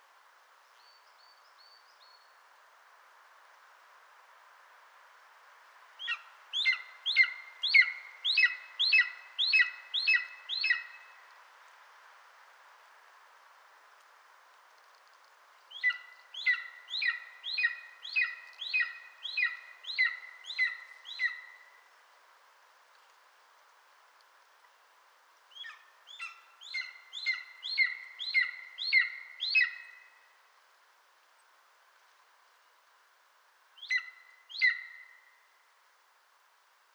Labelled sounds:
Golden Eagle (Aquila chrysaetos)